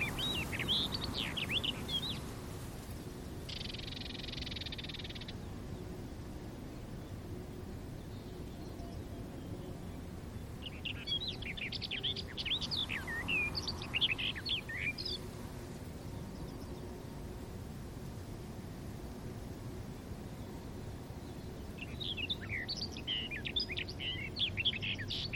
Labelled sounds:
Barred Warbler (Curruca nisoria)